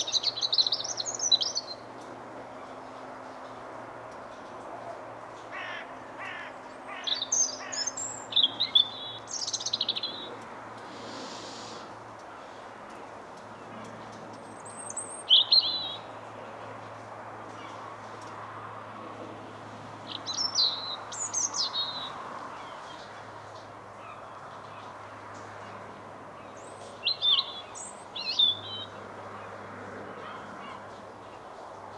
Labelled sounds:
European Robin (Erithacus rubecula)
- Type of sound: song